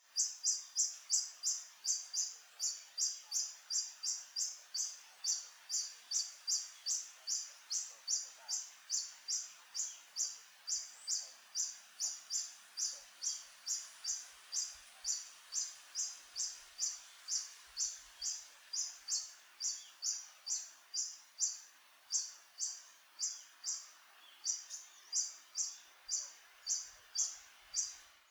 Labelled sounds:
Hume's Leaf Warbler (Phylloscopus humei)
- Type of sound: call
- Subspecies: mandellii
- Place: Phôngsali (track west of Phou Fa), Phongsali, Laos
- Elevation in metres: 1400
- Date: 2023-11-25 06:45
- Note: Long series of rapidly repeated calls; probably same bird as XC845195